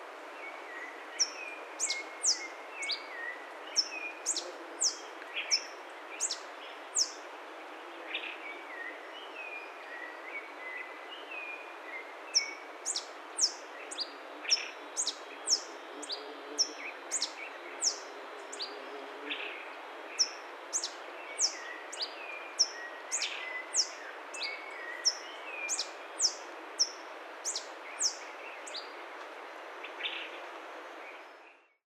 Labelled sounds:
Buff-throated Warbling Finch (Microspingus lateralis)
- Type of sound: song